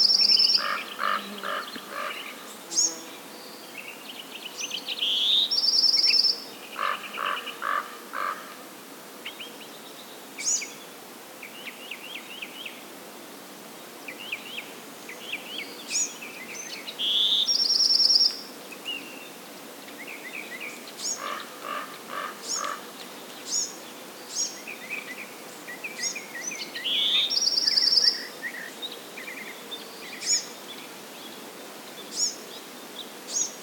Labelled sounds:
Bewick's Wren (Thryomanes bewickii)